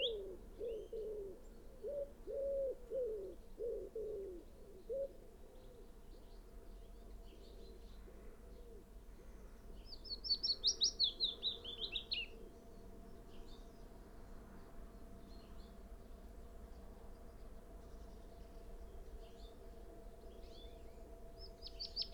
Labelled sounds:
Willow Warbler (Phylloscopus trochilus)
- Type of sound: song